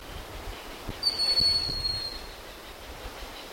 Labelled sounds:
Broad-winged Hawk (Buteo platypterus)
- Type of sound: song
- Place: Camino a Playa Hermosa, Rivas, Nicaragua
- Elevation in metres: 30
- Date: 2016-01-03 07:00
- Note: Camino a Playa Hermosa